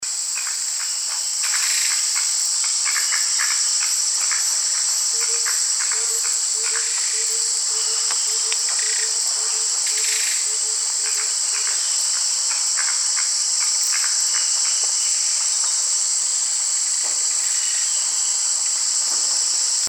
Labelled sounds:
Ivory-billed Aracari (Pteroglossus azara)
- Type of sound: call
- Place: Sacha Lodge, Sucumbios, Ecuador
- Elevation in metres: 250
- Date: 2009-02-22 09:50
- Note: Natural vocalizations from a distant bird (unseen at time of recording) from subcanopy of forest around metal towers